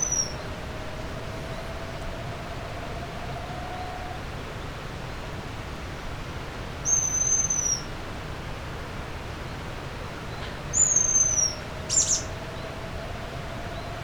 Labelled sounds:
Maroon-belted Chat-Tyrant (Ochthoeca thoracica)
- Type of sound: song